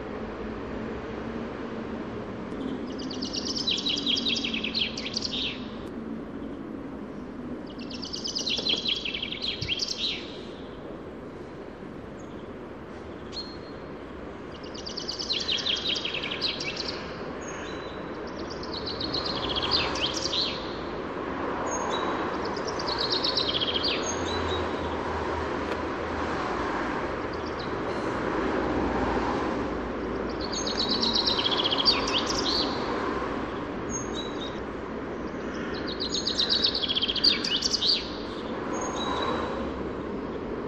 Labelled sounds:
Common Chaffinch (Fringilla coelebs)